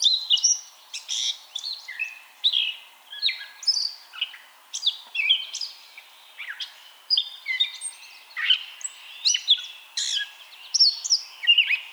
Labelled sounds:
Grey Catbird (Dumetella carolinensis)
- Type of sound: song